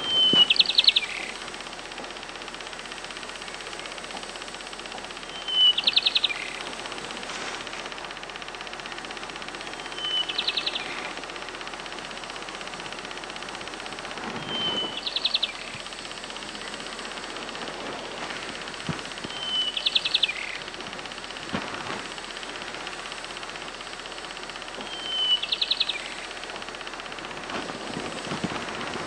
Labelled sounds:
African Rock Pipit (Anthus crenatus)
- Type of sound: song